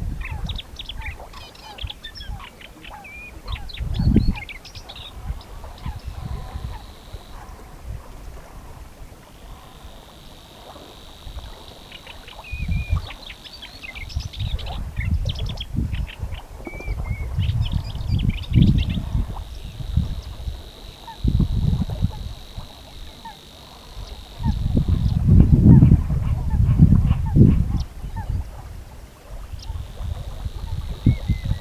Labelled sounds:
Moustached Warbler (Acrocephalus melanopogon)
- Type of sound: song